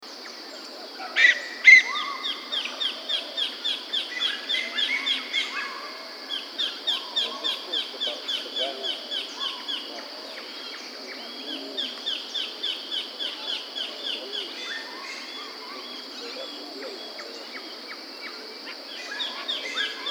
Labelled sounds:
Pacific Koel (Eudynamys orientalis)
- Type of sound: call
- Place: Sumba: forest patch in eastern Sumba, Indonesia
- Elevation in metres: 750
- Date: 2012-08-12 07:40